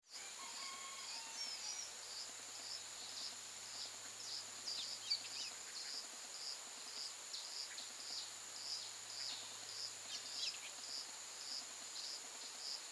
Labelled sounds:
House Wren (Troglodytes aedon)
- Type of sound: song
- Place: Belo Oriente, Minas Gerais, Brazil
- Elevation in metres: 260
- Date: 2014-03-27 15:00